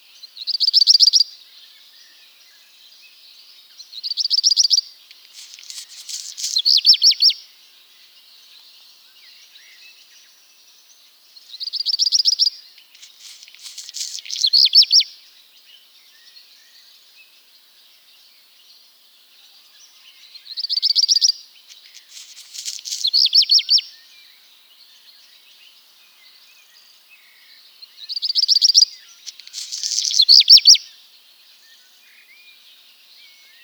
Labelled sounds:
Black Redstart (Phoenicurus ochruros)
- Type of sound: song